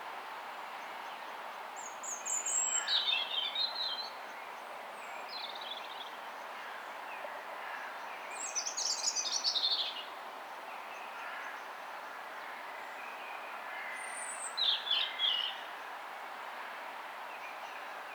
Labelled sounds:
European Robin (Erithacus rubecula)